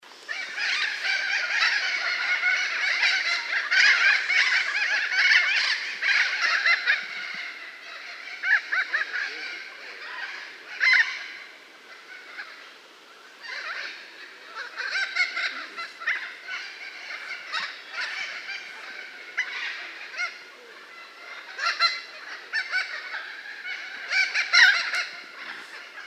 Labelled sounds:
Thick-billed Parrot (Rhynchopsitta pachyrhyncha)
- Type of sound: call
- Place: Cerro Cinco Millas, near Madera, Chihuahua, Mexico
- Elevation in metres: 2600
- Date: 2013-08-10 10:26
- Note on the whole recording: calls of birds at a colony